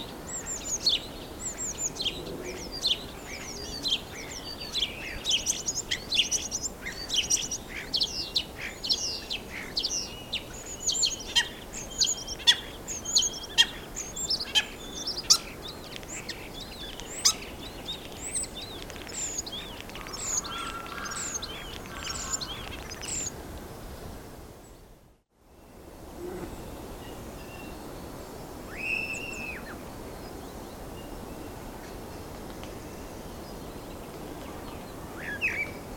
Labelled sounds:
Common Starling (Sturnus vulgaris)